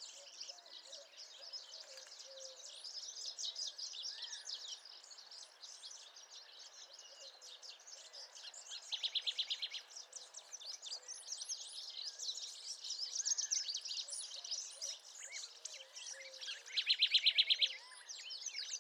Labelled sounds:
Indigo Bunting (Passerina cyanea)
- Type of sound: song